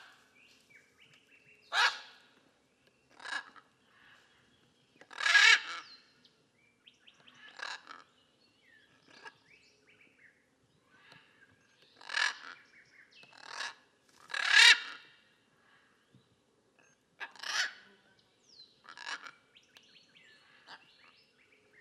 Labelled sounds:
Military Macaw (Ara militaris)
- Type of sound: call